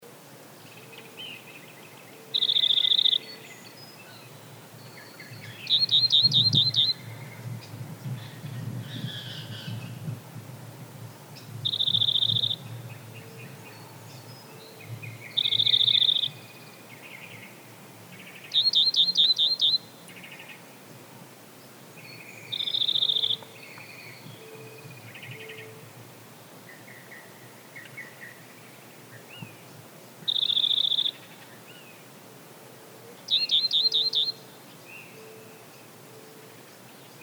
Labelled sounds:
Rock Wren (Salpinctes obsoletus)
- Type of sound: song
- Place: County Rd 76.8, Las Animas County, Colorado, United States
- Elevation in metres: 1500
- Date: 2013-05-28 09:32